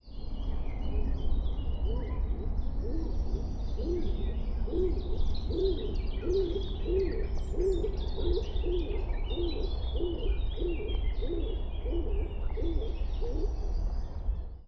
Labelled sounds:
Stock Dove (Columba oenas)
- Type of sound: song
- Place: Wartburgkreis (near Eisenach), Kassel, Thüringen, Germany
- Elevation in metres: 340
- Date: 2020-05-21 06:30
- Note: low pass filter used, noise reduction